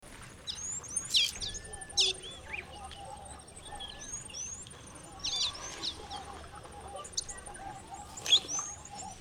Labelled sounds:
Black-rumped Waxbill (Estrilda troglodytes)
- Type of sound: call
- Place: Gambela, trail from the Metu road to the Baro River, Ethiopia
- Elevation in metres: 460
- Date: 2014-12-14 17:30
- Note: calls from one of a small group of this species moving low in dense weedy growth in an opening in disturbed secondary forest